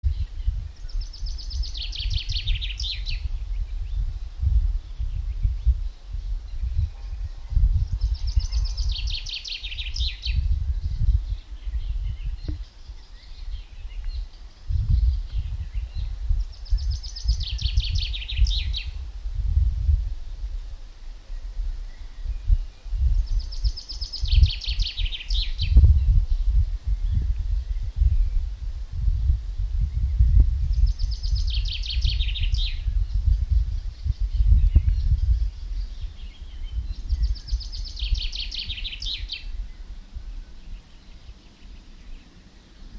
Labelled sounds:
Common Chaffinch (Fringilla coelebs)
- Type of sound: song
- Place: Eğirdir, Eğirdir, Isparta, Turkey
- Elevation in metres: 900
- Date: 2018-05-19 11:30